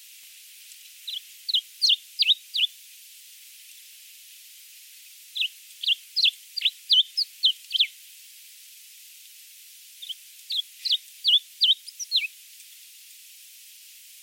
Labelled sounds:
Cape Bunting (Emberiza capensis)
- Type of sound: song